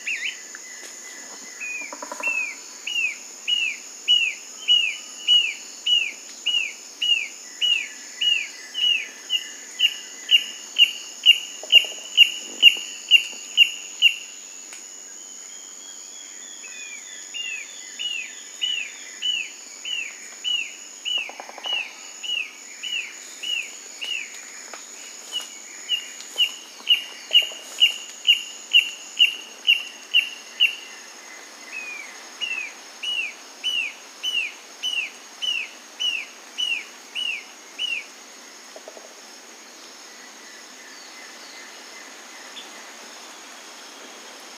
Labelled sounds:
Ihering's Antwren (Myrmotherula iheringi)
- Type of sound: song